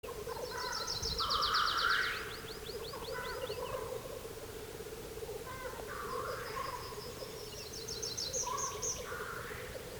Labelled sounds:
Black Grouse (Lyrurus tetrix)
- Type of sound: song
- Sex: male
- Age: adult
- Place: Abzelilovskiy rayon, Respublika Bashkortostan, Russian Federation
- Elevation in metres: 400
- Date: 2016-05-06 03:00